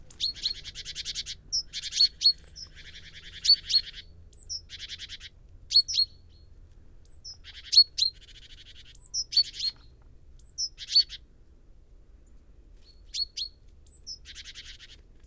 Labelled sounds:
Great Tit (Parus major)
- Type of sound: call
- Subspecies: newtoni
- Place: Ryedale District (near West Lutton), North Yorkshire, England, United Kingdom
- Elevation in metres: 90
- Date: 2018-12-26 09:00